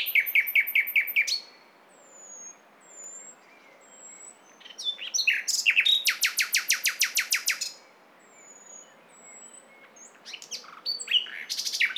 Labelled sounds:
Common Nightingale (Luscinia megarhynchos)
- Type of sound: song